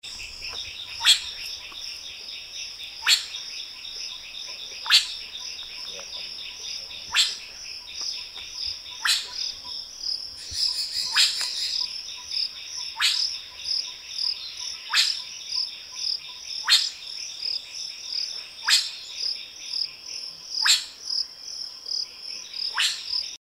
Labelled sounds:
Mountain Sooty Boubou (Laniarius poensis)
- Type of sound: call
- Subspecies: camerunensis
- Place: Mount Cameroon, Cameroon
- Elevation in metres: 1300
- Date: 2012-03-27